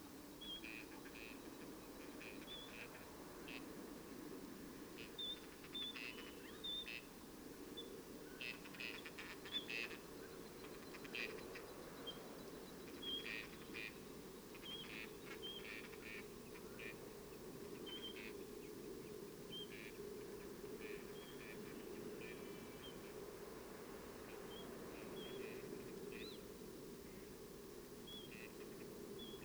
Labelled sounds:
Gadwall (Mareca strepera)